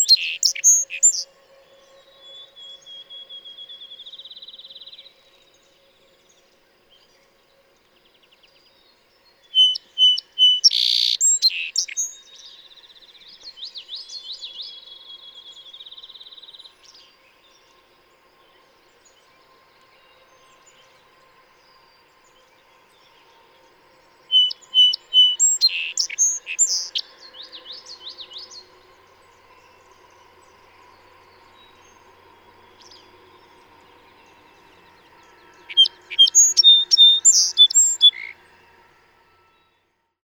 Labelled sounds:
Song Sparrow (Melospiza melodia)
- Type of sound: song